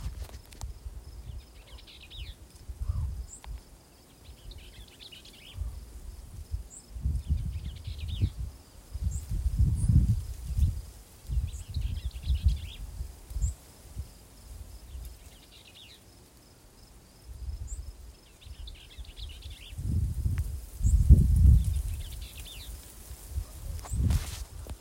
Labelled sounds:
Bell's Vireo (Vireo bellii)
- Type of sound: song
- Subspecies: medius
- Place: Vancouver Island (near Saanichton), Capital, British Columbia, Canada
- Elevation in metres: 0
- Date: 2020-09-09 12:30